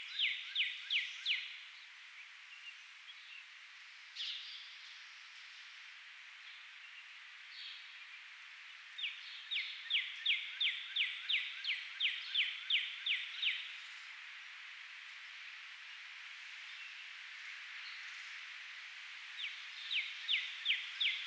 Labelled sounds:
Northern Cardinal (Cardinalis cardinalis)